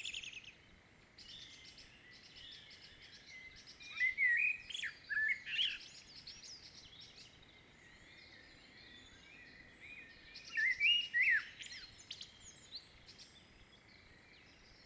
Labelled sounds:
Common Blackbird (Turdus merula)
- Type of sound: song